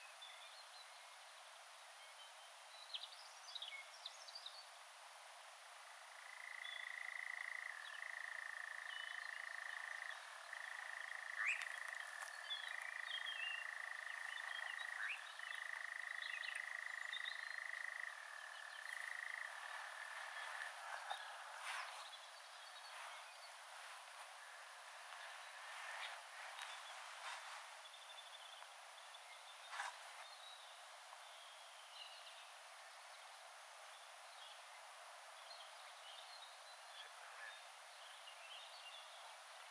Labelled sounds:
European Nightjar (Caprimulgus europaeus)